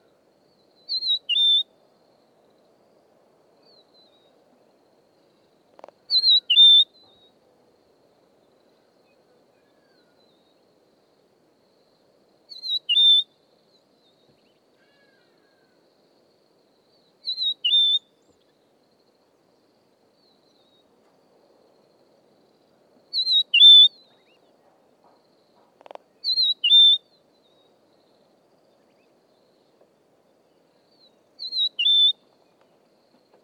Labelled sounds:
Rufous-naped Lark (Mirafra africana)
- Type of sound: song